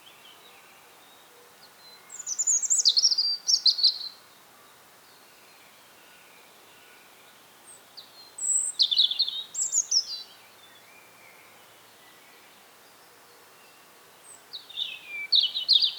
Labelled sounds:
European Robin (Erithacus rubecula)
- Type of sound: song